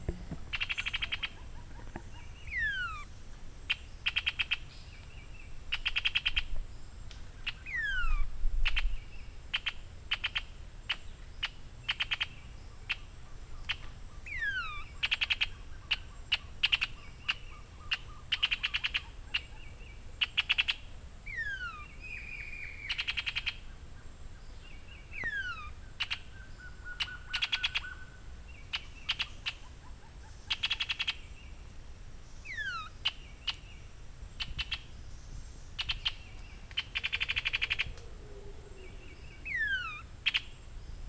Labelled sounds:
Fasciated Antshrike (Cymbilaimus lineatus)
- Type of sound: call
- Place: Pipeline Road, Soberania National Park, Panama
- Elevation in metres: 70
- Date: 2017-01-13 06:30